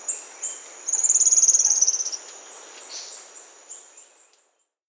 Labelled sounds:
Foothill Stipplethroat (Epinecrophylla spodionota)
- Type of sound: call, song
- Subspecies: spodionota
- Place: Reserva Natural La Isla Escondida, Orito, Putumayo, Colombia
- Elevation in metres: 850
- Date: 2018-12-29 08:00